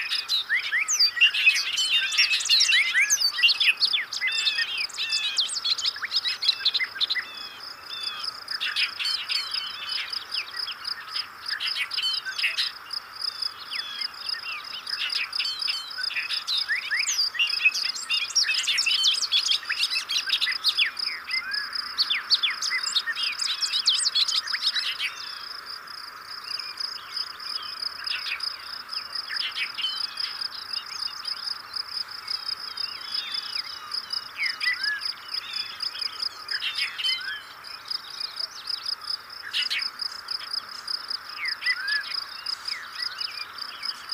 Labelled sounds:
Bobolink (Dolichonyx oryzivorus)